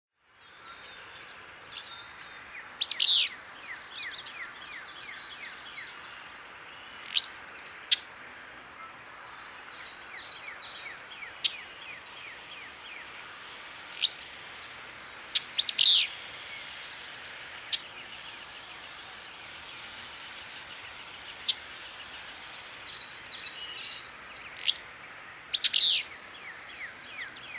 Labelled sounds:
Willow Flycatcher (Empidonax traillii)
- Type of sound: song
- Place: Magee Marsh, Ohio, United States
- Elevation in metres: 170
- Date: 2012-05-10 12:03